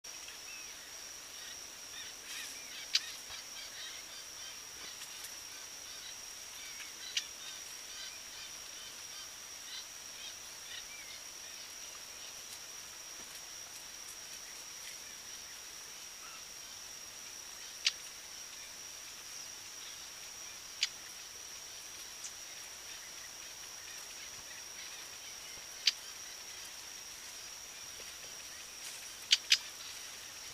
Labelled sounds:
Eurasian Reed Warbler (Acrocephalus scirpaceus)
- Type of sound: call
- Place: brazo del este, sevilla, andalucía, Spain
- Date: 2016-08-13